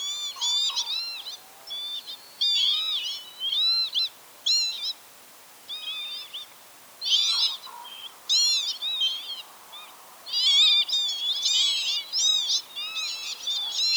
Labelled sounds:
Northern Lapwing (Vanellus vanellus)